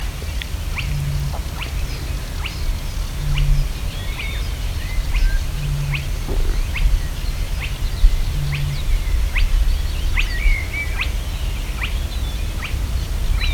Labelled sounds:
Spotted Crake (Porzana porzana)
- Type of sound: song
- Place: Mingen, Sundsvall, Västernorrlands län, Sweden
- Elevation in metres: 20
- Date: 2019-06-11 01:00